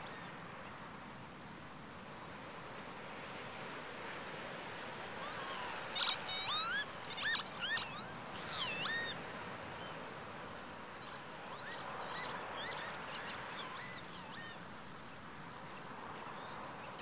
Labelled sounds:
Northern Lapwing (Vanellus vanellus)
- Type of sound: nocturnal flight call